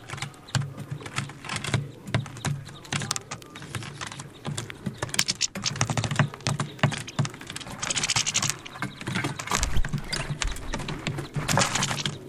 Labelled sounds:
European Goldfinch (Carduelis carduelis)